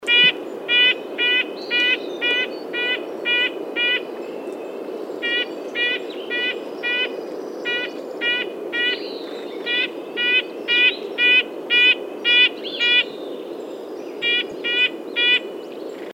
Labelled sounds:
Red-breasted Nuthatch (Sitta canadensis)
- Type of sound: call
- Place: Diamond Mtn Road, Plumas County, California, United States
- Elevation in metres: 1200
- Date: 2018-06-20 08:20